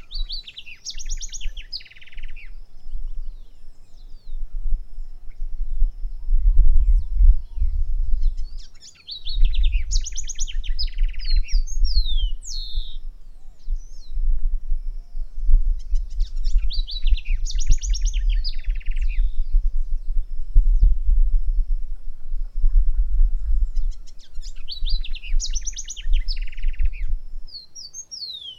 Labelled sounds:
House Wren (Troglodytes aedon)
- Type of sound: song